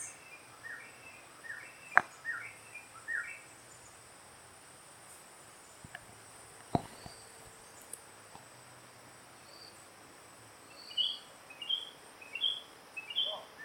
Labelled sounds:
Rüppell's Robin-Chat (Cossypha semirufa)
- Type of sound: song
- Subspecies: intercedens
- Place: Naro Maro River Lodge, Kenya
- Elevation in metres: 2155
- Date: 2023-04-07 17:30